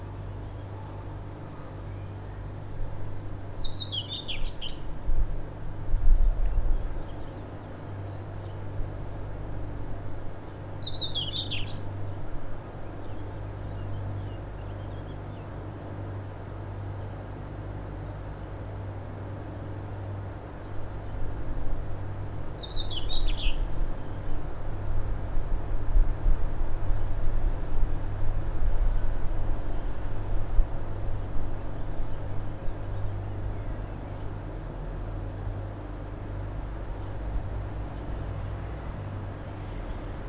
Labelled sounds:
Common Whitethroat (Curruca communis)
- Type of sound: song
- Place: Marki, Wołomin County, Masovian Voivodeship, Poland
- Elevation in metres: 90
- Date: 2014-06-04 19:00